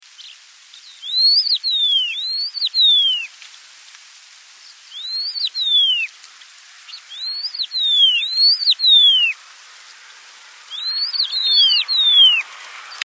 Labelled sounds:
Agulhas Long-billed Lark (Certhilauda brevirostris)
- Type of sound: Song
- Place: De Hoop Nature Reserve, South Africa
- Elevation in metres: 100
- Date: 2010-07-23 16:10